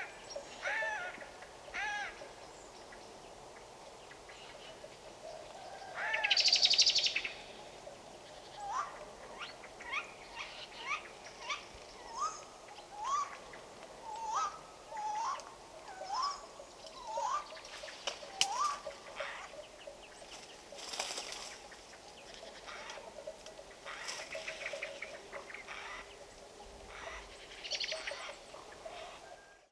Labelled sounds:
Eurasian Jay (Garrulus glandarius)